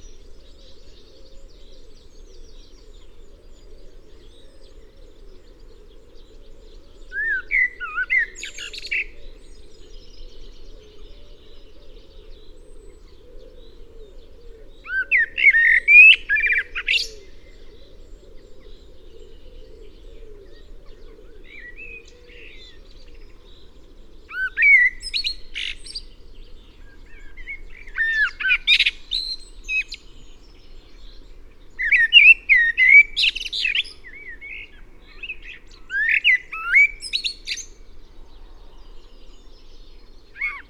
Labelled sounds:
Common Blackbird (Turdus merula)
- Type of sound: song